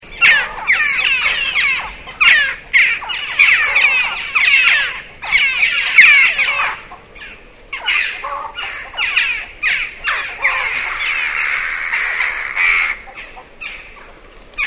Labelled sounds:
Western Jackdaw (Coloeus monedula)
- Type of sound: call, flight call
- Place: Oriolo, Cosenza, Calabria, Italy
- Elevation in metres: 400
- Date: 2015-07-07 15:10